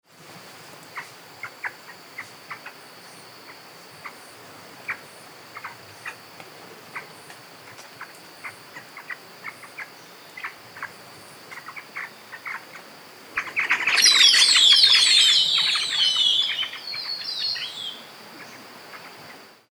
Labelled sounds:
Red-bellied Grackle (Hypopyrrhus pyrohypogaster)
- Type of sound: call, flight call
- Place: RNA Arrierito Antioqueño, Anorí, Antioquia, Colombia
- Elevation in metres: 1800
- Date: 2017-01-23 17:17
- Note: Small group calling softly, then flying away. Habitat: primary forest